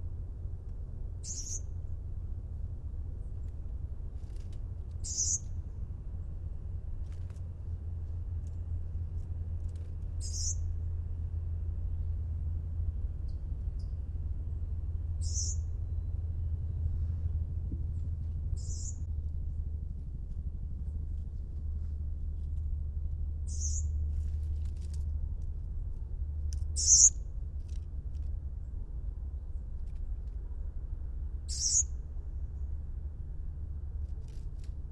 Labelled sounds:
Golden-browed Warbler (Basileuterus belli)
- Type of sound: call